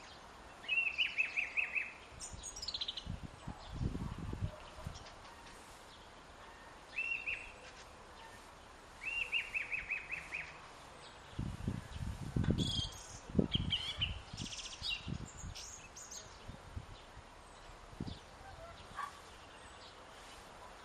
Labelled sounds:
Song Thrush (Turdus philomelos)
- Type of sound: song